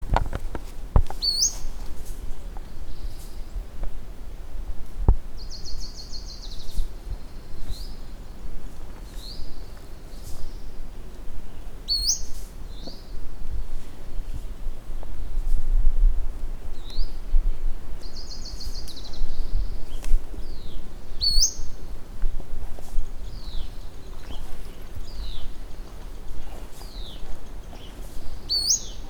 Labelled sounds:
Pacific-slope Flycatcher (Empidonax difficilis)
- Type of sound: call
- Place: Prisoner's Harbor, Santa Cruz Island, Santa Barbara Co., California, United States
- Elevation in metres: 10
- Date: 2012-06-16 11:00